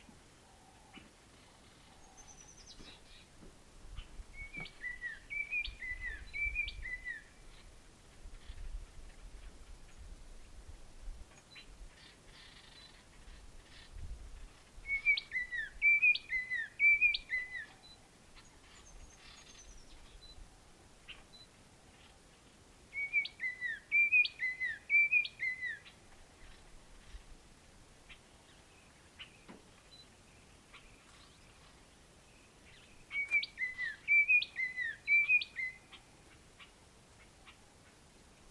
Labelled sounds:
Grey Tit (Melaniparus afer)
- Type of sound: call
- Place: Camdeboo Local Municipality (near Graaff-Reinet), Western District, Eastern Cape, South Africa
- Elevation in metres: 900
- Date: 2020-07-12 09:00